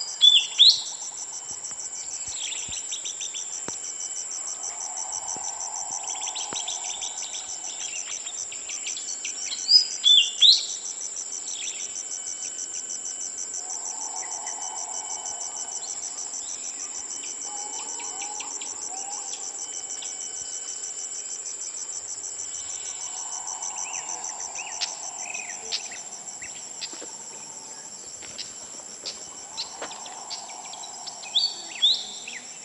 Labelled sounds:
Malaysian Pied Fantail (Rhipidura javanica)